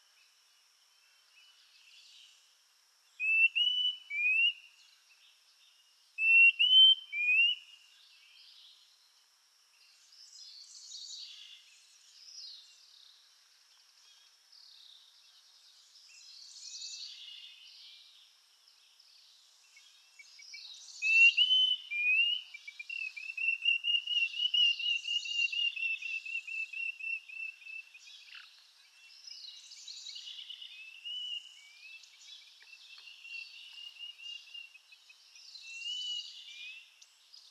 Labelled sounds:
Greater Pewee (Contopus pertinax)